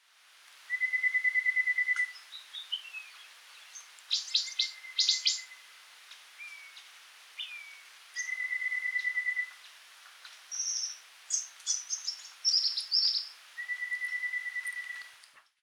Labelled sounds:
Buff-chested Babbler (Cyanoderma ambiguum)
- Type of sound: song
- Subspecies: adjunctum
- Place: Muang Feuang, Vientiane Province, Laos
- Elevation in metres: 240
- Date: 2022-02-05 08:15